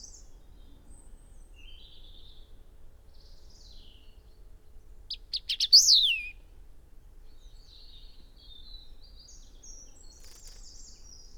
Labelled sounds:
European Robin (Erithacus rubecula)
- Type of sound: song